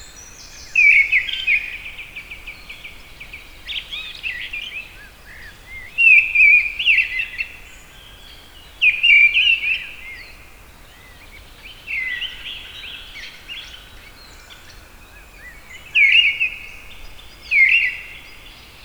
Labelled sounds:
Mistle Thrush (Turdus viscivorus)
- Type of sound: song